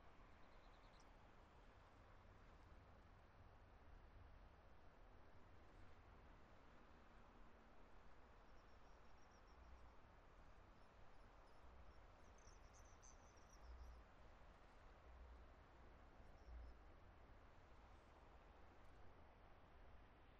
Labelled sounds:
Andean Swift (Aeronautes andecolus)
- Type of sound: flight call